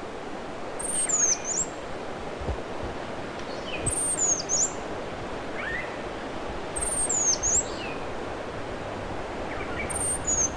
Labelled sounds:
Scaly-breasted Thrasher (Allenia fusca)
- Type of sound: call